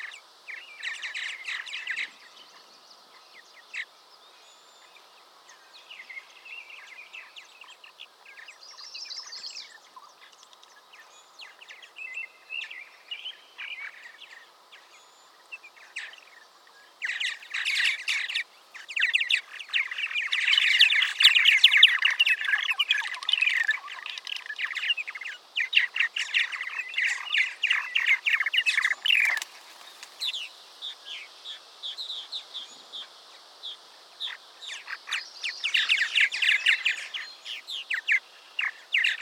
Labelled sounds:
Purple Martin (Progne subis)